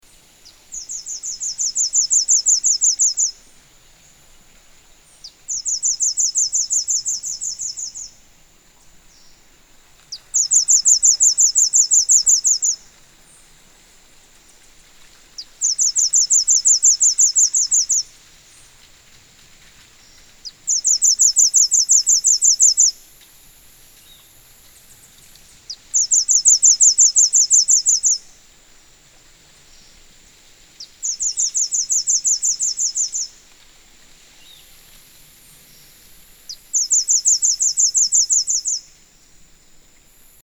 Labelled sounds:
Grey-mantled Wren (Odontorchilus branickii)
- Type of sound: song
- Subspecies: minor
- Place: Ecuador La Union Road, 6.5 km NW of Alto Tambo, Esmeraldas, Ecuador
- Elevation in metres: 650
- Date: 2011-07-31 12:30